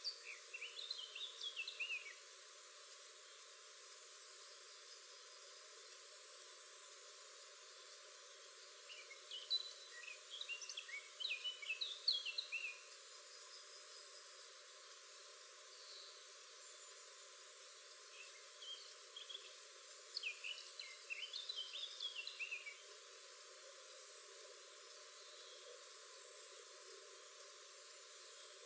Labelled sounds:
Eurasian Blackcap (Sylvia atricapilla)
- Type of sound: song